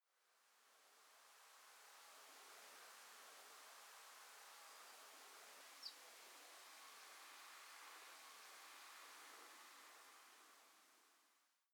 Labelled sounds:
Western Yellow Wagtail (Motacilla flava)
- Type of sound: flight call
- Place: Arnhem, Arnhem, Gelderland, Netherlands
- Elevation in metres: 10
- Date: 2018-09-07 06:03
- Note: This is presumed to be a Western Yellow Wagtail but it also sounds a bit like an Ortolan